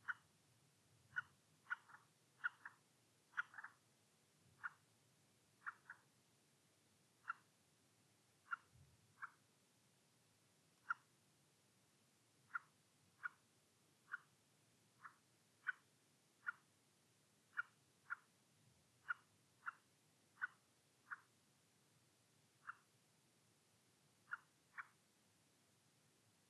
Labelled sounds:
White-tailed Ptarmigan (Lagopus leucura)